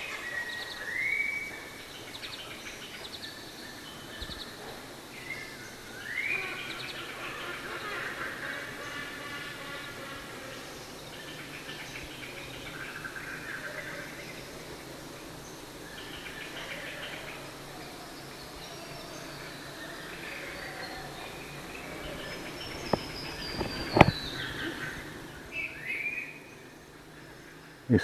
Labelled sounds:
Tanzanian Illadopsis (Illadopsis distans)